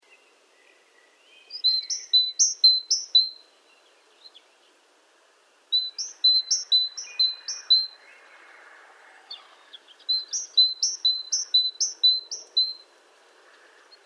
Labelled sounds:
Great Tit (Parus major)
- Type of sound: song
- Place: Coll de Mònecs_Ullde molins, Spain
- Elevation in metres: 700
- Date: 2012-04-07 10:15